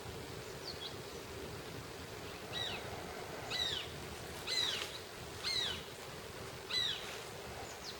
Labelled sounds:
Shikra (Accipiter badius)
- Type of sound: call
- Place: Khubi, Pune, Maharashtra, India
- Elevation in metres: 700
- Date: 2013-12-19 12:00